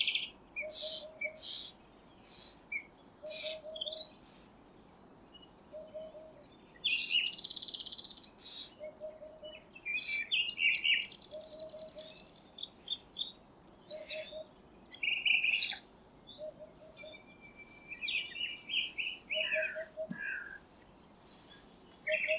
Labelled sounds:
Eurasian Hoopoe (Upupa epops)
- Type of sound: song